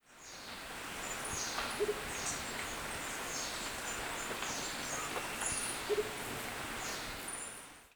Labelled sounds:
Andean Motmot (Momotus aequatorialis)
- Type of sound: song
- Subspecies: aequatorialis
- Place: Cabañas San Isidro, Cosanga, Napo, Ecuador
- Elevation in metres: 2100
- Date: 2015-02-26 18:00
- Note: Sennheiser ME66 +FEL 3.5 MX + Sony M10